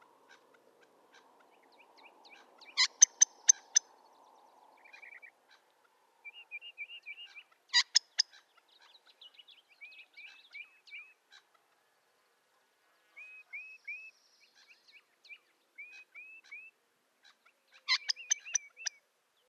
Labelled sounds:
Gambel's Quail (Callipepla gambelii)
- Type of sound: call